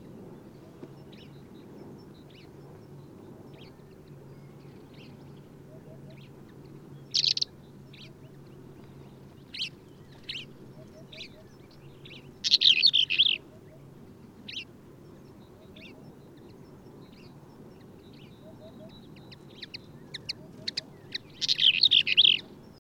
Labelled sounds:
Western Black-eared Wheatear (Oenanthe hispanica)
- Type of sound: song